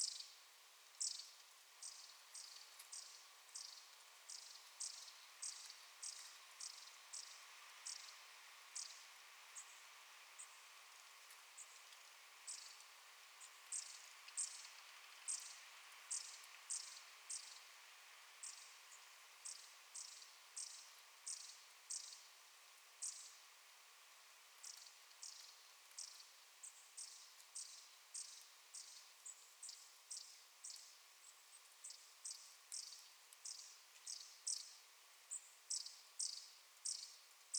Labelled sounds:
Long-tailed Tit (Aegithalos caudatus)